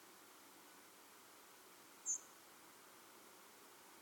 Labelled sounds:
Spotted Flycatcher (Muscicapa striata)
- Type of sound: nocturnal flight call
- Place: Coulaines, Sarthe, Pays de la Loire, France
- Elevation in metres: 50
- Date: 2020-09-08 04:30